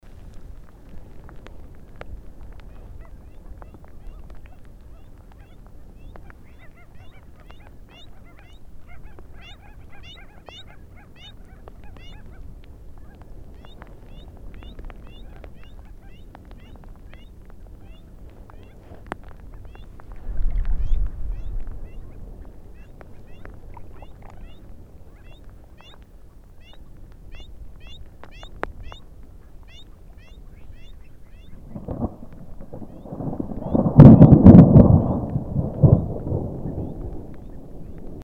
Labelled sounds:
Andean Avocet (Recurvirostra andina)
- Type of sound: alarm call
- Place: Laguna Runtuyoc, Jujuy, Argentina
- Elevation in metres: 3500
- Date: 2012-02-12 19:00